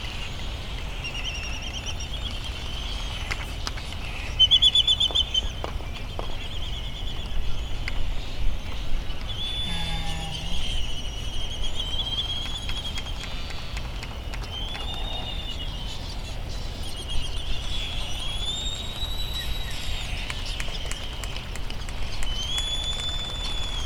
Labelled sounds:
Laysan Albatross (Phoebastria immutabilis)